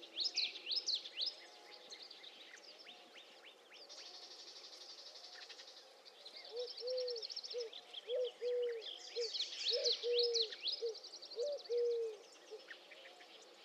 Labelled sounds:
Eurasian Collared Dove (Streptopelia decaocto)
- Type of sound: song